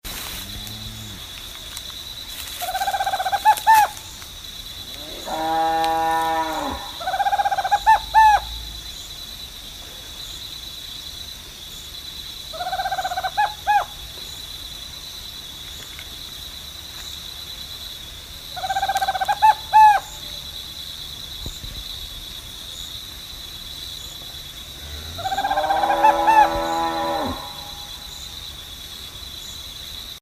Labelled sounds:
Tropical Screech Owl (Megascops choliba)
- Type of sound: song
- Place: Sargento Cabral, Chaco, Argentina
- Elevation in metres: 80
- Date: 2016-11-17 21:00
- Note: Typical song, bird in small patch of woods near farm yard, about 10ft from me. Amplified with Audacity